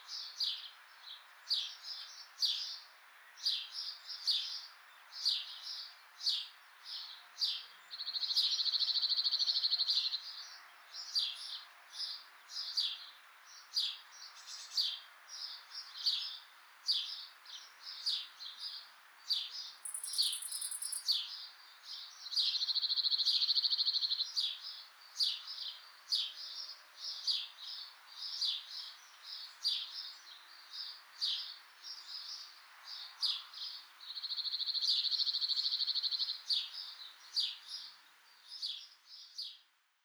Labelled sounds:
Cirl Bunting (Emberiza cirlus)
- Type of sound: song